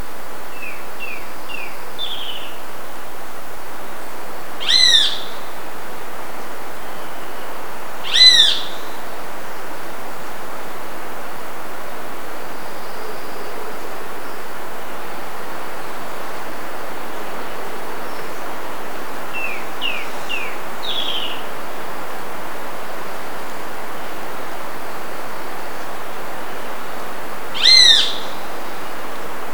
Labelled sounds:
Great Kiskadee (Pitangus sulphuratus)
- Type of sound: call
- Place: Parque Regional Barbas-Bremen, Filandia, Quindio. Sector Barbas, Colombia
- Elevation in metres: 1900
- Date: 2008-01-14 10:50